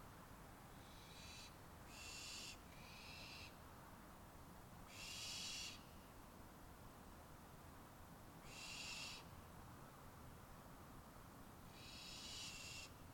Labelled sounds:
Western Barn Owl (Tyto alba)